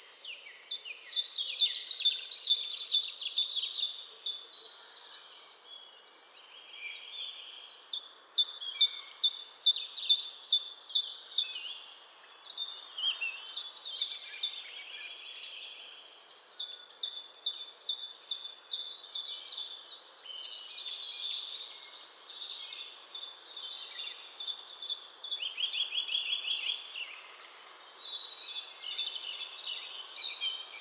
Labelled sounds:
Great Tit (Parus major)
- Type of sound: song
- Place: Péruwelz, Hainaut, Wallonie, Belgium
- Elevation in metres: 50
- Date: 2021-02-25 08:40